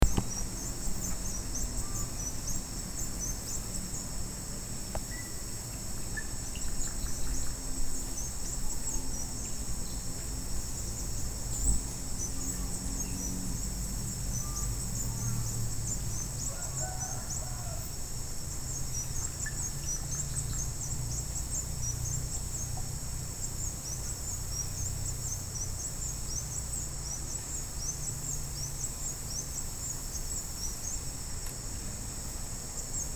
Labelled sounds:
Crimson Sunbird (Aethopyga siparaja)
- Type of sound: song
- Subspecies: flavostriata
- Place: Tapakolintang, Sulawesi (near Kotamobagu/Dumoge Bone), Indonesia
- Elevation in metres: 600
- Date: 2011-08-15 09:50